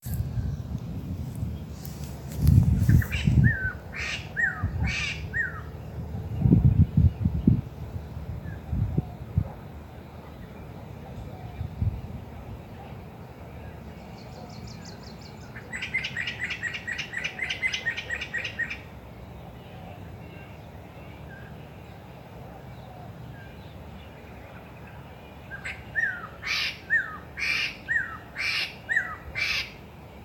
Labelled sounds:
Little Friarbird (Philemon citreogularis)
- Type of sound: song
- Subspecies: sordidus
- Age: adult
- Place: Charles Darwin University, Darwin Municipality, Northern Territory, Australia
- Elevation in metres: 10
- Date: 2021-05-03 07:50